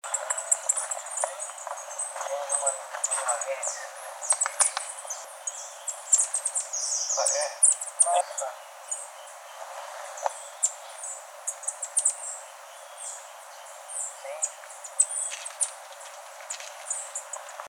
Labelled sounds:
Golden-naped Tanager (Chalcothraupis ruficervix)
- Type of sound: call
- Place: Recinto 23 de Junio, Pichincha, Ecuador
- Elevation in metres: 1100
- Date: 2014-07-04 11:00